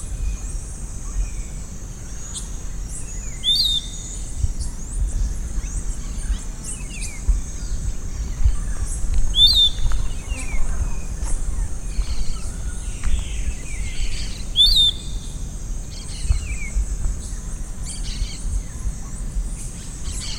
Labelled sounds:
Piratic Flycatcher (Legatus leucophaius)
- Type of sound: call